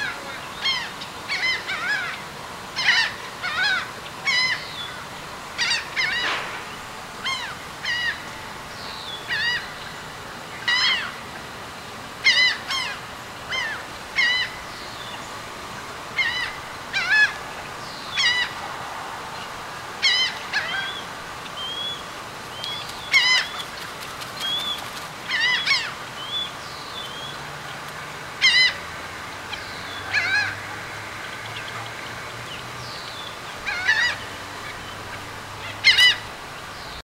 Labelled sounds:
Laughing Gull (Leucophaeus atricilla)
- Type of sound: call